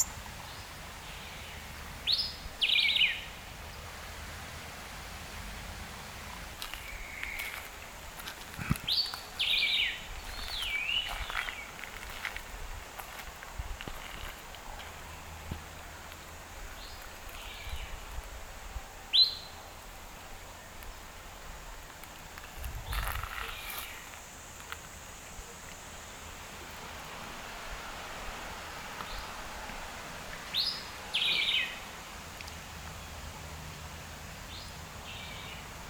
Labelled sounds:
Sombre Greenbul (Andropadus importunus)
- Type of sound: call